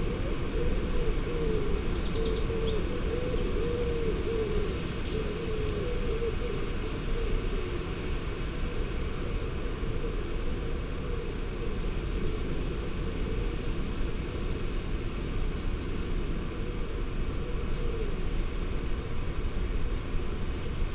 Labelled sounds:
Spotted Flycatcher (Muscicapa striata)